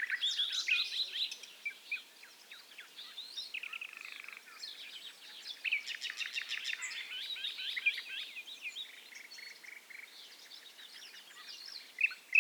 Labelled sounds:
Common Nightingale (Luscinia megarhynchos)
- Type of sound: song